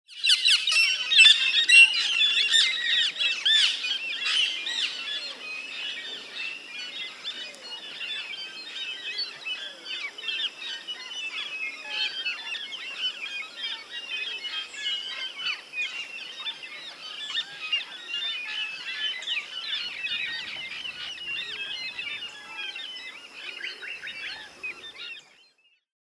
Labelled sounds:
Blue-collared Parrot (Geoffroyus simplex)
- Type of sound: flight call
- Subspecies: buergersi
- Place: Agogo Range, Southern Highlands Province, Papua New Guinea
- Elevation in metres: 1375
- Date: 2022-09-17 08:00